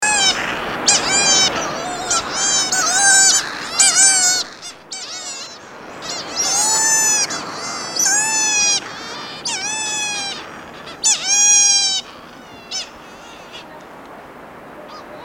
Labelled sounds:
Pink-footed Shearwater (Ardenna creatopus)
- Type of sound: call
- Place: Juan Fernández, Valparaiso, Región de Valparaíso, Chile
- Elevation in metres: 460
- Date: 2016-11-20 21:30